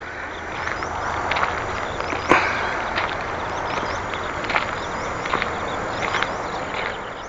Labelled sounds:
Solitary Sandpiper (Tringa solitaria)
- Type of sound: flight call
- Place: 16 km w Barquisimeto, Venezuela
- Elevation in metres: 650
- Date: 2011-03-18